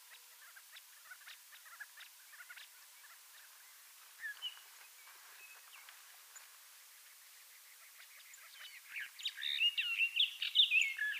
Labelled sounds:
Grey Thrasher (Toxostoma cinereum)
- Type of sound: song